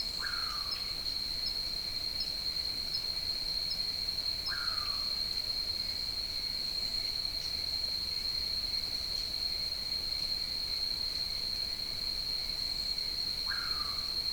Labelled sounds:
Ocellated Poorwill (Nyctiphrynus ocellatus)
- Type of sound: song